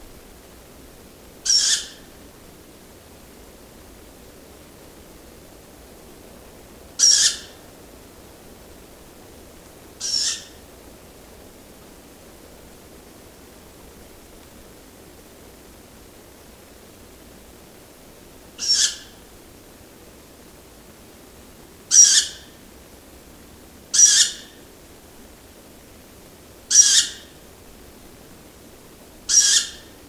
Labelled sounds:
Tawny Owl (Strix aluco)
- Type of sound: begging call